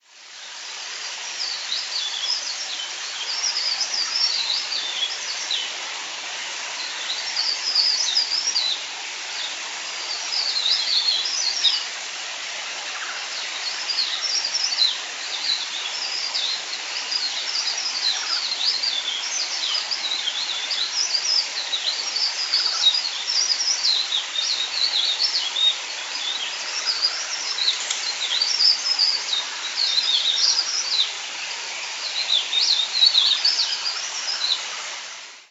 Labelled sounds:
Verditer Flycatcher (Eumyias thalassinus)
- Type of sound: song
- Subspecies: thalassoides
- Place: Gunung Trus Madi, Sabah, Malaysia
- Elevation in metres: 2400
- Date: 2016-07-14 09:47
- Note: Mobile phone recording